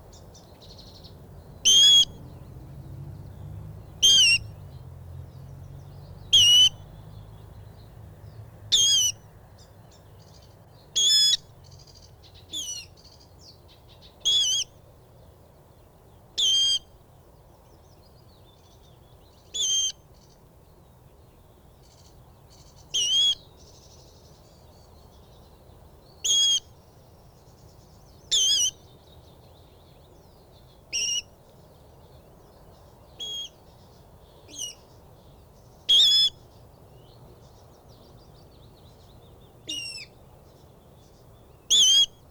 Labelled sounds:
Water Rail (Rallus aquaticus)